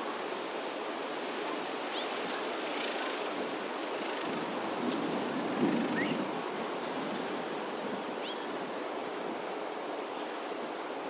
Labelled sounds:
Hooded Oriole (Icterus cucullatus)